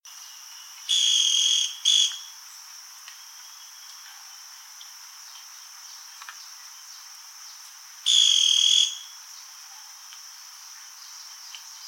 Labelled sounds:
Scale-crested Pygmy Tyrant (Lophotriccus pileatus)
- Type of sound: call
- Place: Wild Sumaco, Napo, Ecuador
- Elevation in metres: 1400
- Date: 2017-10-16 09:00